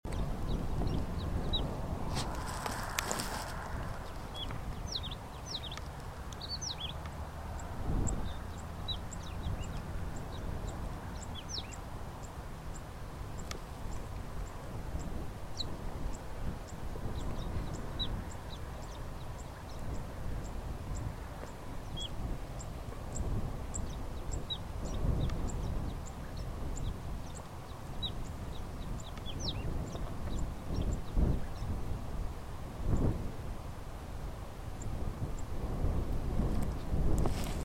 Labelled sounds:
Black-crowned Sparrow-Lark (Eremopterix nigriceps)
- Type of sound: song
- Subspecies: melanauchen
- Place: Hoele near Sheq R., Yemen
- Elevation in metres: 30
- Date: 2014-01-01 10:30
- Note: Singing and calling from ground in low sandy bush country